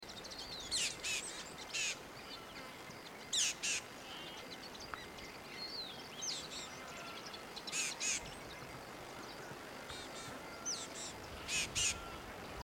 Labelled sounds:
Rattling Cisticola (Cisticola chiniana)
- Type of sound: call
- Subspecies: humilis
- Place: Ewaso Kedong, Suswa area, Kenya
- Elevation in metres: 1600
- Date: 2016-11-03 17:00
- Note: Some static from overhead power lines